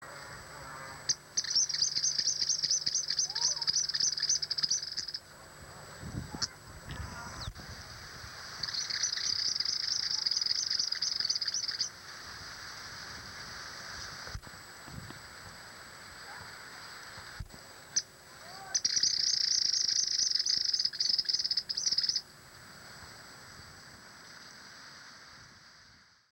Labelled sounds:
Sooty Tyrannulet (Serpophaga nigricans)
- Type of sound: duet, song
- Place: RPPN Pontal da Barra - Pelotas, Rio Grande do Sul, Brazil
- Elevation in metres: 0
- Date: 2008-07-20 16:30